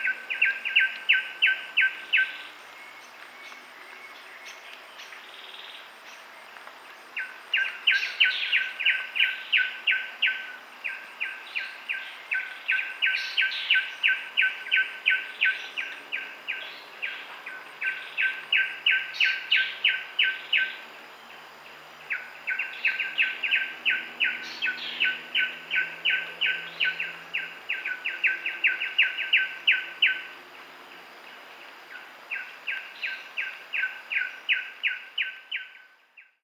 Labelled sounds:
Pin-striped Tit-Babbler (Mixornis gularis)